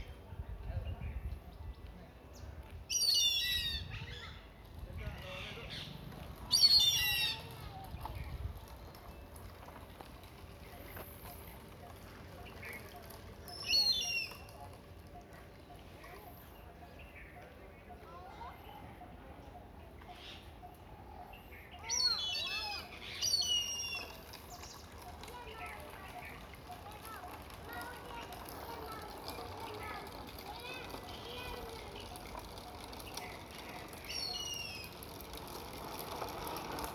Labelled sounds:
Indian Grey Hornbill (Ocyceros birostris)